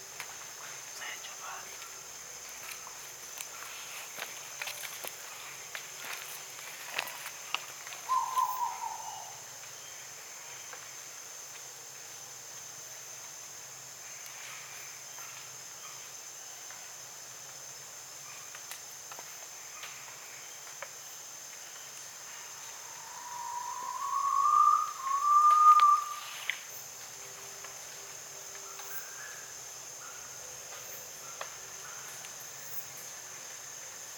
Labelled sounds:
Sulawesi Pitta (Erythropitta celebensis)
- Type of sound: call